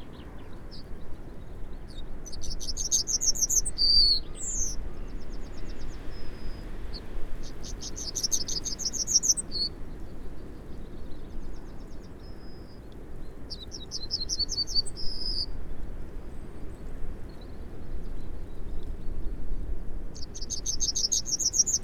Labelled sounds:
Yellowhammer (Emberiza citrinella)
- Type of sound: song